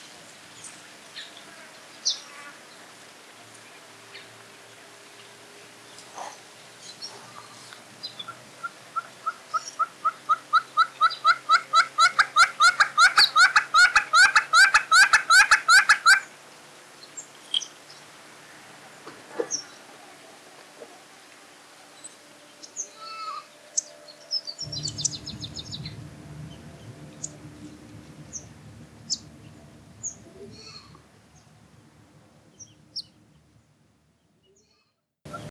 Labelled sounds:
Western Red-billed Hornbill (Tockus kempi)
- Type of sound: song